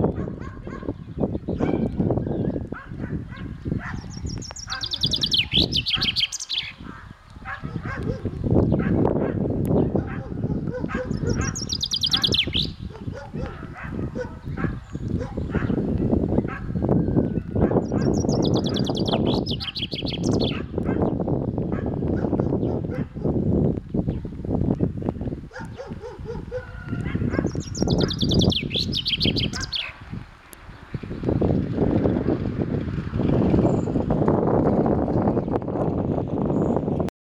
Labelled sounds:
Common Chaffinch (Fringilla coelebs)